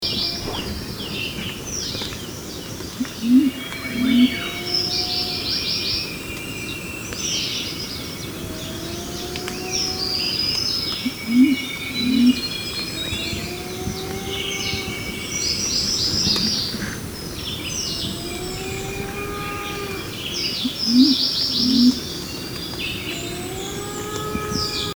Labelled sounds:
Mountain Imperial Pigeon (Ducula badia)
- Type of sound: call
- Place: Bompu Camp, Eaglenest, Arunachal Pradesh, India
- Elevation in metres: 1900
- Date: 2019-04-24 05:00